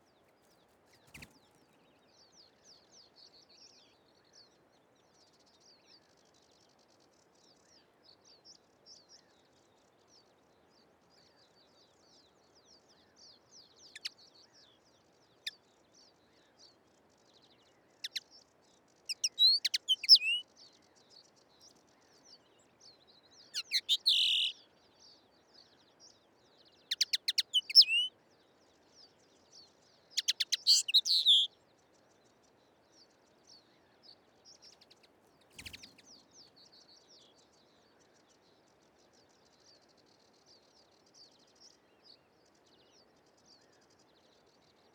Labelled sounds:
Common Linnet (Linaria cannabina)
- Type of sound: song